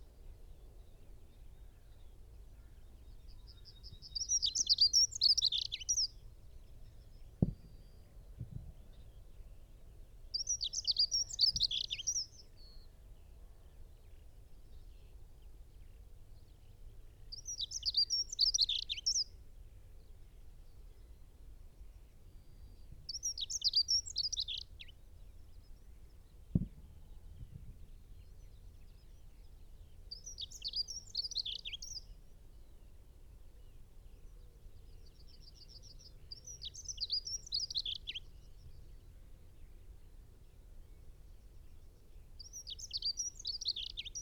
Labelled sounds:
Dunnock (Prunella modularis)
- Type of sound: song